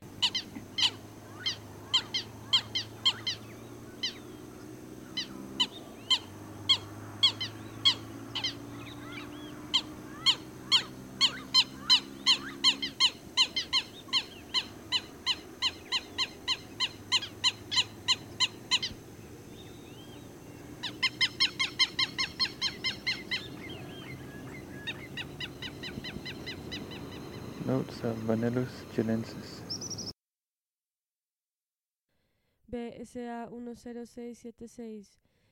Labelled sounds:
Southern Lapwing (Vanellus chilensis)
- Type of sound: song
- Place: Arauca, Arauca, Caño Limón, Colombia
- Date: 1991-05-26